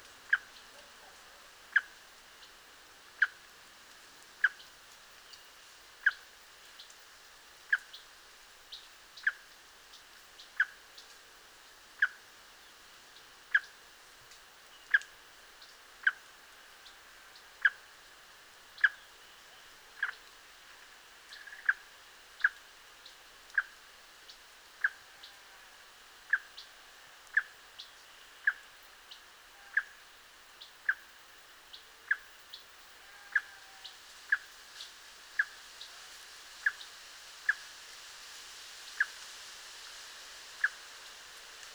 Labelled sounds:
Citreoline Trogon (Trogon citreolus)
- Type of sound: call
- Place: Oax, Mex, parque Nacional Huatulco, Mexico
- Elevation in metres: 100
- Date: 2024-03-14 16:03